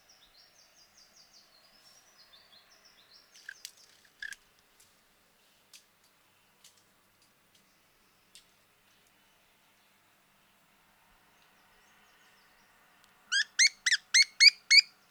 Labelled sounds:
Black-throated Tody-Tyrant (Hemitriccus granadensis)
- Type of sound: song